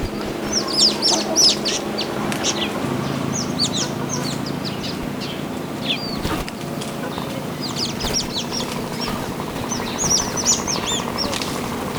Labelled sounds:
Speckled Mousebird (Colius striatus)
- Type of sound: call
- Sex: female, male
- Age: adult
- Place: Central Kanyamwa (near MIrogi), Ndhiwa, Homa Bay County, Kenya
- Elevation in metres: 1400
- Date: 2023-05-30 07:00